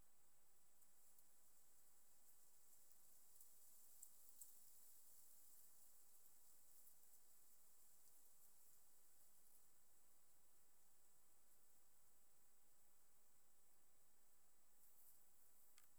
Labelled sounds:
Speckled Bush-cricket (Leptophyes punctatissima)
- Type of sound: calling song